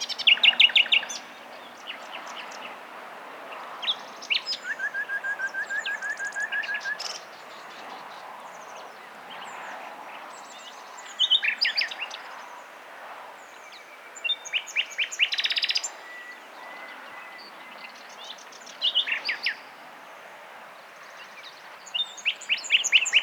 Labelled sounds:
Common Nightingale (Luscinia megarhynchos)
- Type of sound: song